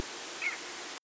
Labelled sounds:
Little Bittern (Ixobrychus minutus)
- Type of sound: nocturnal flight call
- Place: Solsonès (near Solsona), Lleida, Catalunya, Spain
- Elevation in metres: 700
- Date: 2020-06-12 01:00